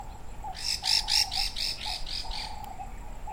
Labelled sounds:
Cardinal Woodpecker (Dendropicos fuscescens)
- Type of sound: call
- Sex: male
- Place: Manyoni, Singida, Tanzania
- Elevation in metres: 1400
- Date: 2014-07-30 18:15